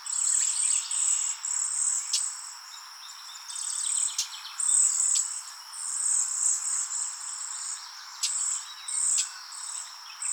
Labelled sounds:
Cedar Waxwing (Bombycilla cedrorum)
- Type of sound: begging call